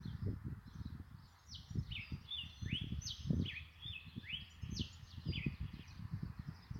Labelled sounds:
Yellow Cardinal (Gubernatrix cristata)
- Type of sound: song
- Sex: male
- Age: adult
- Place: Tenero, Locarno, Ticino, Switzerland
- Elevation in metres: 220
- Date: 2020-06-02 11:30
- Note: escaped cagebird